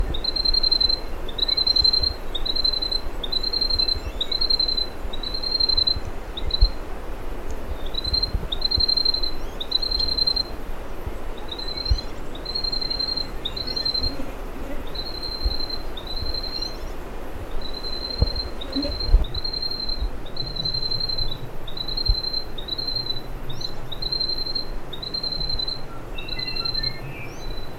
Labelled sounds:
Grey Gerygone (Gerygone igata)
- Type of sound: call
- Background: Huia (Heteralocha acutirostris)
- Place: Karangarua, Westland District, West Coast, New Zealand
- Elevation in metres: 140
- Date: 2018-01-24 11:30
- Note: subsong